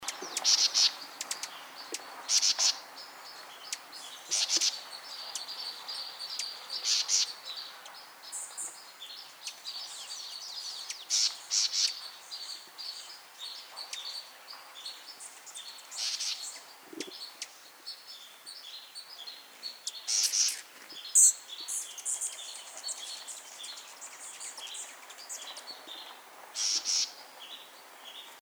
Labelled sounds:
House Wren (Troglodytes aedon)
- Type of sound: call
- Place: Rustler Park, Chiricahua Mountains, Cochise County, Arizona, United States
- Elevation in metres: 2600
- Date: 2014-08-22 08:00